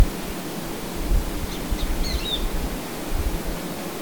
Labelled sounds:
Green Sandpiper (Tringa ochropus)
- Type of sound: call, flight call
- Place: Amersfoort, Amersfoort, Utrecht, Netherlands
- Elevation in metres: 10
- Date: 2017-06-16 03:15